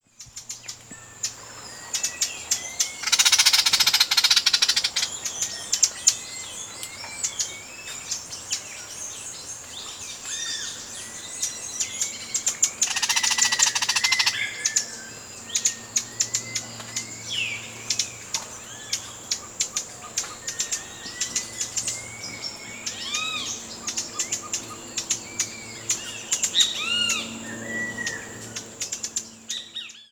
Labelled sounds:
Buff-breasted Wren (Cantorchilus leucotis)
- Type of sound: call
- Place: Reserva Natural Playa Guio, San José del Guaviare, Guaviare, Colombia
- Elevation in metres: 180
- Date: 2013-07-02 10:36
- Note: ID accurancy: 100%. Habitat: Second growth lowland forest. Code: 1083. TASCAM DR 100 MKII with internal mic